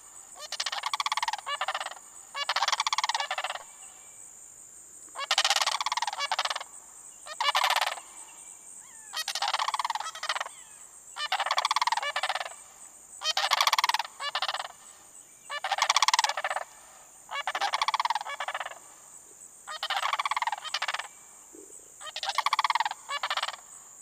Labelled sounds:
Sandhill Crane (Antigone canadensis)